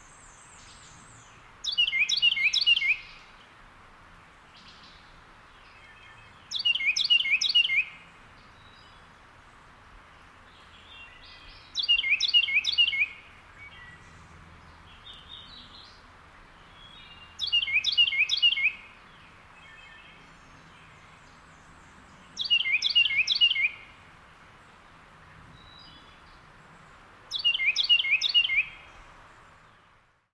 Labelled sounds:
Carolina Wren (Thryothorus ludovicianus)
- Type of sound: song